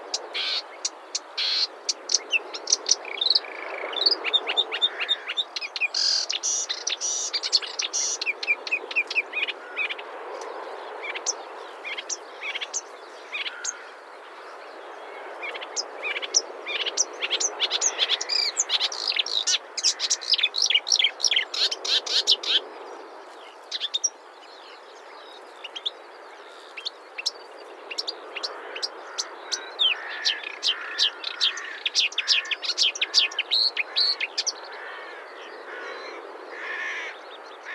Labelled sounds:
Marsh Warbler (Acrocephalus palustris)
- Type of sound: song